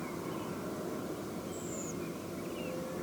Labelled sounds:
Redwing (Turdus iliacus)
- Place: La Chapelle-Vendômoise, Loir-et-Cher, Centre-Val de Loire, France
- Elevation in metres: 120
- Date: 2021-02-27 07:00